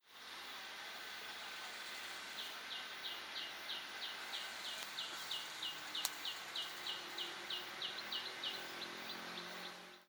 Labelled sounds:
Common Tailorbird (Orthotomus sutorius)
- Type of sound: song
- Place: Kecamatan Pasar Kemis, Kabupaten Tangerang, Banten, Indonesia
- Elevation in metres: 10
- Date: 2022-06-01 09:00